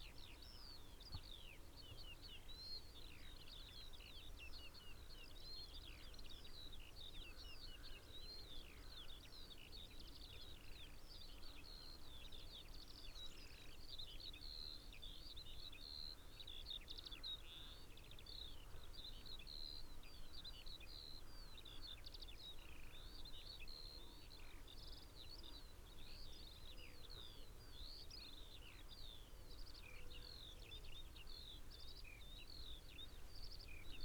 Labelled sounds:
Eurasian Skylark (Alauda arvensis)
- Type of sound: song